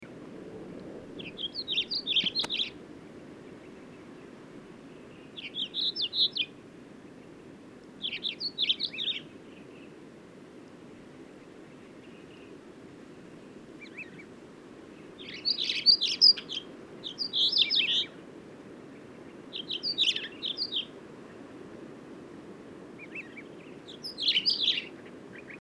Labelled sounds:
Arabian Wheatear (Oenanthe lugentoides)
- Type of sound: loudsong of male, female closeby
- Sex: female, male
- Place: Ash Shuwaymiyyah, Oman
- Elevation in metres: 0
- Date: 2010-02-03 11:35
- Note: Wonderful spot